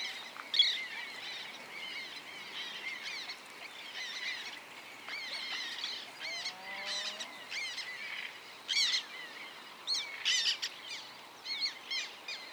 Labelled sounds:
Black Tern (Chlidonias niger)